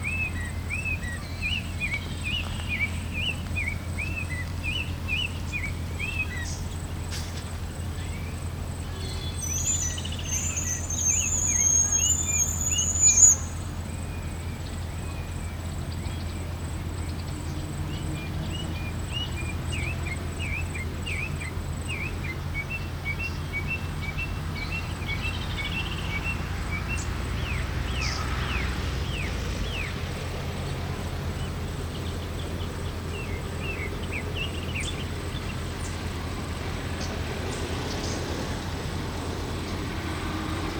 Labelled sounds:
African Thrush (Turdus pelios)
- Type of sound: song